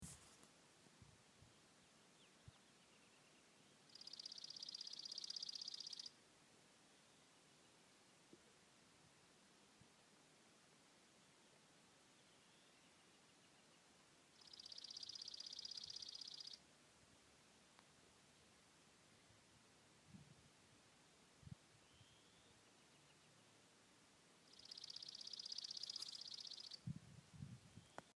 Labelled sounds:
Chipping Sparrow (Spizella passerina)
- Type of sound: song
- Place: Douglas County, Nevada, United States
- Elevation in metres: 1700
- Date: 2015-06-20 10:00
- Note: Bird was singing from a pinyon tree about 25ft from me. Weather was sunny and about 90F